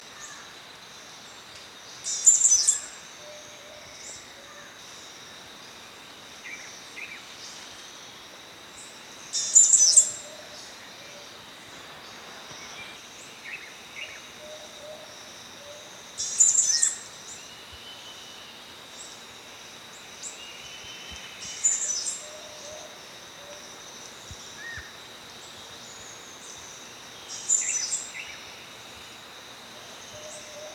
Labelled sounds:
Sooty Grassquit (Asemospiza fuliginosa)
- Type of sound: song
- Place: Boa Nova humid area, Bahia, Brazil
- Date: 2004-02-05 08:30
- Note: ID certainty 100%. (Archiv. tape 308 side A track 5 seq. B)